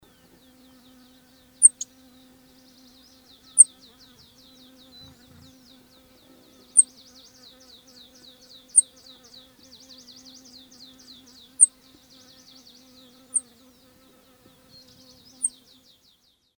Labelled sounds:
Black-masked Finch (Coryphaspiza melanotis)
- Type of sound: call
- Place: Parque Nacional Serra da Canastra, São Roque de Minas, MG, Brazil
- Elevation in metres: 1350
- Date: 2002-10-31 07:04
- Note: Campo rupestre, not far from source of Rio S‹o Francisco. Male, perched on a rock. Same bird as in XC332308